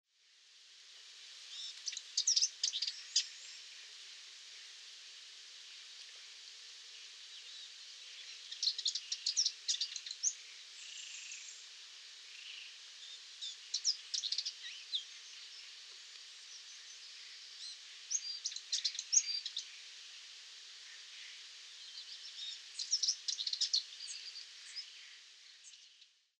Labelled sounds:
Eastern Subalpine Warbler (Curruca cantillans)
- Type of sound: song
- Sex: male
- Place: Embalse de Salime, Asturies, Spain
- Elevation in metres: 260
- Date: 2021-05-20 10:30